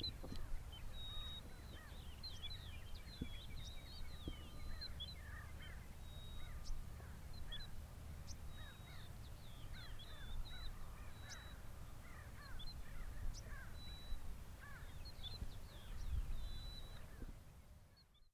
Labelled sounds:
Black-crowned Sparrow-Lark (Eremopterix nigriceps)
- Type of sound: song